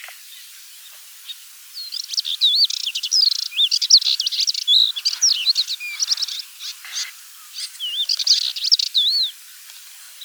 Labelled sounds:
Spectacled Warbler (Curruca conspicillata)
- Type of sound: song
- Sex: male
- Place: Saintes-Maries-de-la-Mer, Bouches-du-Rhône, Provence-Alpes-Côte d'Azur, France
- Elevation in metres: 0
- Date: 2017-05-26 20:00